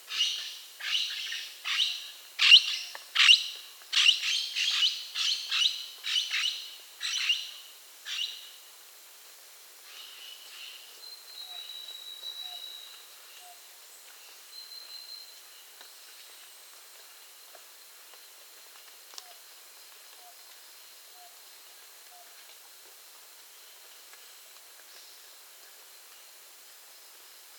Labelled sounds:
Amazonian Antpitta (Hylopezus berlepschi)
- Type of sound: song